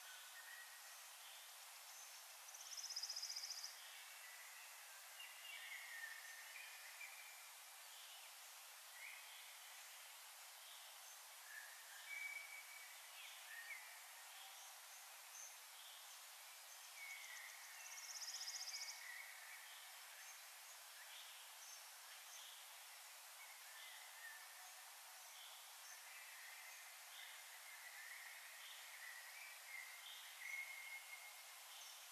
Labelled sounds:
Common Blackbird (Turdus merula)
- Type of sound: song